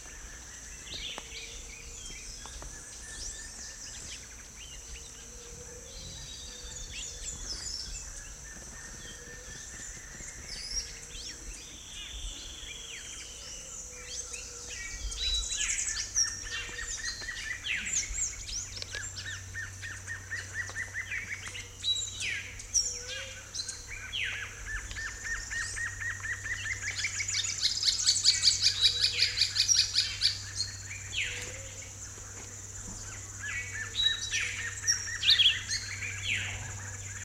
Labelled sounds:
Olivaceous Saltator (Saltator olivascens)
- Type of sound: song